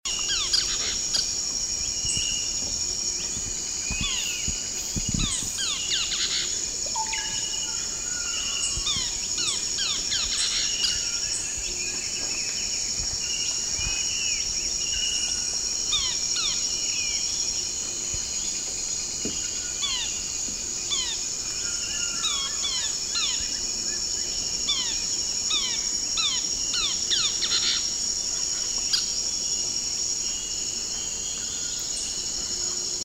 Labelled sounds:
Dusky-chested Flycatcher (Myiozetetes luteiventris)
- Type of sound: song
- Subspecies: luteiventris
- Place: Explorama Lodge, Loreto, Peru
- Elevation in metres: 100
- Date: 2008-11-24 08:00